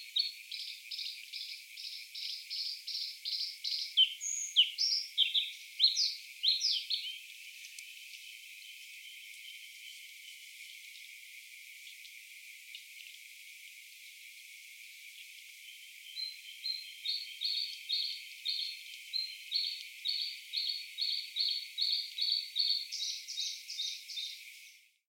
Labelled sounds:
Bluethroat (Luscinia svecica)
- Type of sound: song